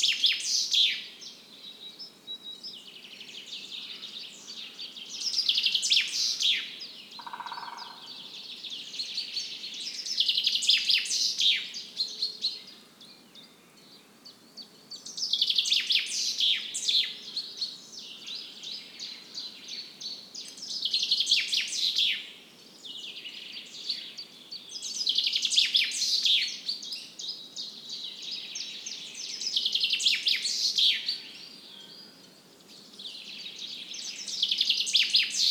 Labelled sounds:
Common Chaffinch (Fringilla coelebs)
- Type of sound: song